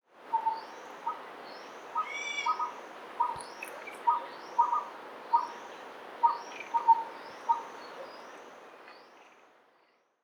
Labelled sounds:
Collared Owlet (Taenioptynx brodiei)
- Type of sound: song
- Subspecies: brodiei
- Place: Phou Sam Soum, Xiangkhouang, Laos
- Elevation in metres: 2400
- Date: 2021-01-18 14:30